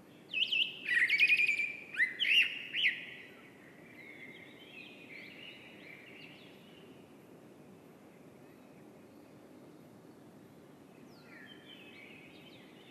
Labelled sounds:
Chinese Blackbird (Turdus mandarinus)